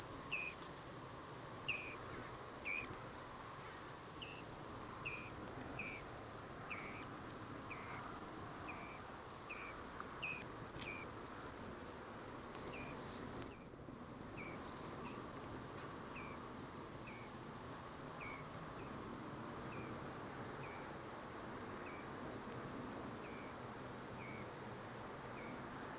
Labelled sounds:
Eurasian Dotterel (Charadrius morinellus)
- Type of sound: flight call
- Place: Arrondissement de Huy (near Burdinne), Liege, Wallonia, Belgium
- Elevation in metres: 180
- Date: 2022-08-27 10:00